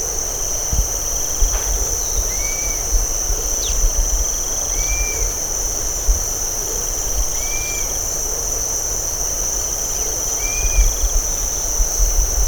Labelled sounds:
Dusky-capped Flycatcher (Myiarchus tuberculifer)
- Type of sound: call